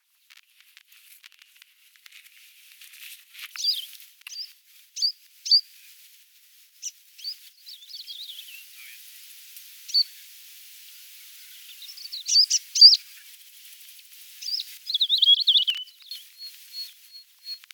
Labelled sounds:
Ashy Cisticola (Cisticola cinereolus)
- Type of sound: song
- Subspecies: schillingsi
- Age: adult
- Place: Borena, Oromia, Ethiopia
- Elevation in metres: 1600
- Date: 2019-10-30 14:15
- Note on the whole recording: Calls from several individuals located in two small bushes in dry fields north of Mega